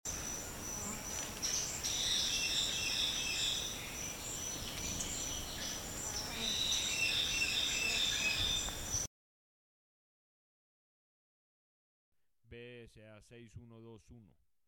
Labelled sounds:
Black-headed Parrot (Pionites melanocephalus)
- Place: PNN Chiribiquete, cunaré- Amú, Colombia
- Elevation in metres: 350
- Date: 2001-01-02